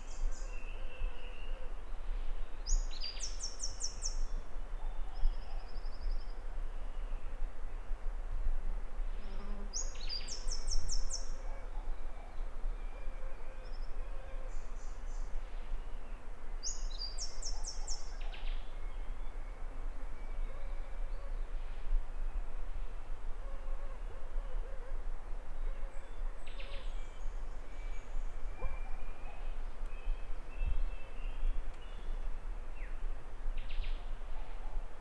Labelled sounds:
Mistletoebird (Dicaeum hirundinaceum)
- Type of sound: song